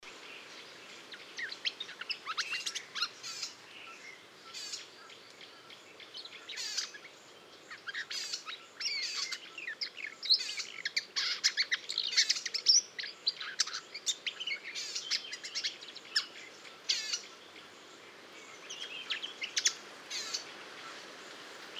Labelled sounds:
Marsh Warbler (Acrocephalus palustris)
- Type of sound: subsong
- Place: Kasisi Mission, Lusaka Province, Zambia
- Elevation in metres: 1100
- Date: 2021-12-26